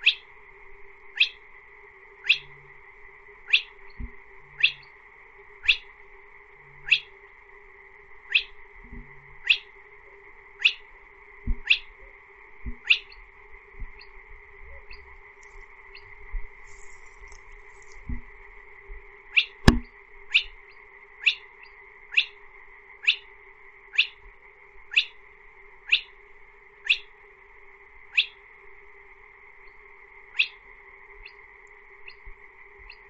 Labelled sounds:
Spotted Crake (Porzana porzana)
- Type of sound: song